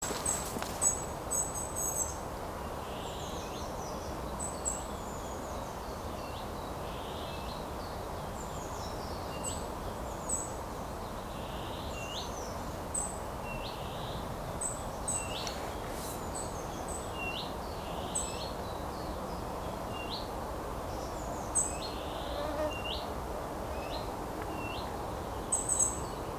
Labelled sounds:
European Robin (Erithacus rubecula)
- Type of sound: begging call
- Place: Cheboksary, gorod Cheboksary, Chuvashia, Russian Federation
- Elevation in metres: 160
- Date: 2016-06-25 11:00